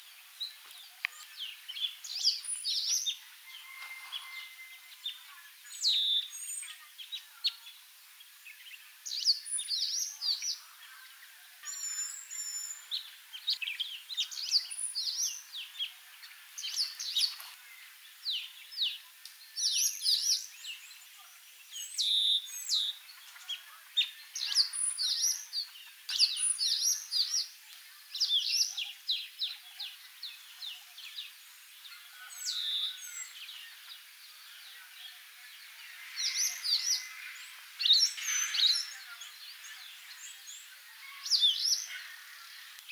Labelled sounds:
Northern Black Flycatcher (Melaenornis edolioides)
- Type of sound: song
- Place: Cacheu, Cacheu, Cacheu, Guinea-Bissau
- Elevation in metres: 30
- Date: 2020-01-20 07:51